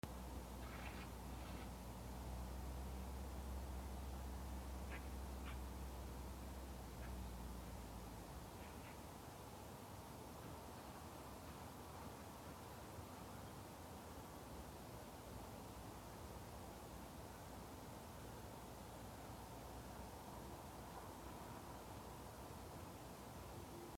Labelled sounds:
Eurasian Magpie (Pica pica)
- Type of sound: call
- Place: Augsburg, Siebenbrunn, wagu.wis, Germany
- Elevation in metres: 500
- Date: 2017-02-03 08:30
- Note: "probably aggression!?" -- at the edge of mixed forest at a large meadow (mainly agriculturally unused) - sound was trapped -- "sessi3" "bus1out"